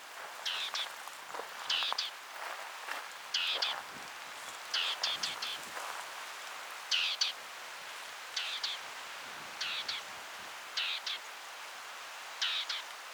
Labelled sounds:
Dartford Warbler (Curruca undata)
- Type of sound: alarm call